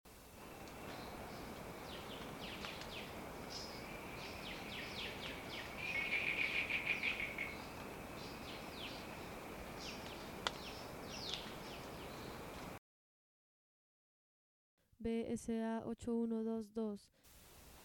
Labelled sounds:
Common Bush Tanager (Chlorospingus flavopectus)
- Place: Vereda Carrizal, Sisavita, Colombia
- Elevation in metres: 2400
- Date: 2002-03-20